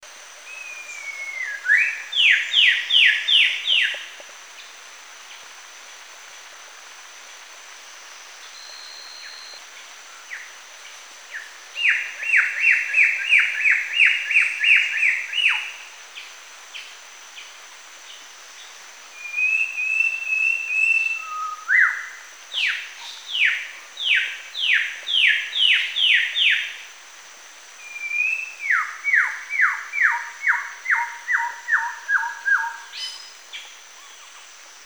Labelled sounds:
Biak Whistler (Pachycephala melanorhyncha)
- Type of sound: song
- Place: Biak, Indonesia
- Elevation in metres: 70
- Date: 2019-08-22 09:58
- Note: Actually = Biak Whistler, Pachycephala melanorhyncha